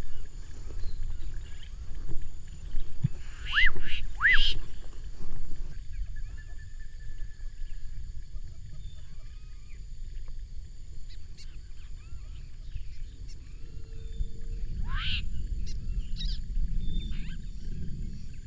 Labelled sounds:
Black-capped Donacobius (Donacobius atricapilla)